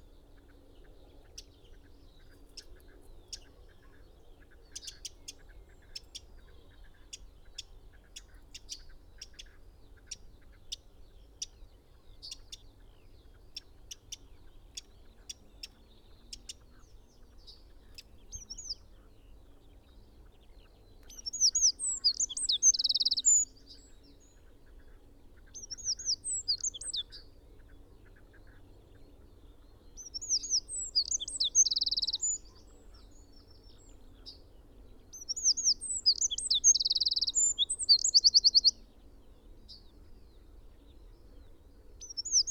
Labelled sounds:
Eurasian Wren (Troglodytes troglodytes)